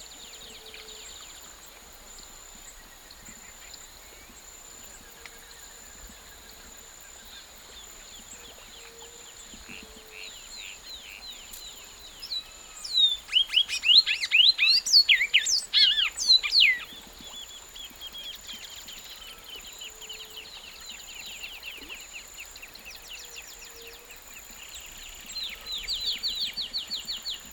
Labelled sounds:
Great-billed Seed Finch (Sporophila maximiliani)
- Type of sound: song